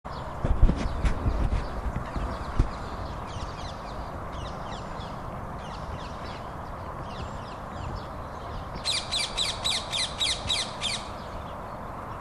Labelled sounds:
Rose-ringed Parakeet (Psittacula krameri)
- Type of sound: call
- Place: parque del alamillo, sevilla, andalucía, Spain
- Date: 2014-10-25
- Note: A bird far and another respond near me. A great park with natural vegetation and a great lake. Un ejemplar reclama lejos y otro responde cerca de mí. Un gran parque periurbano con vegetación autóptona y un lago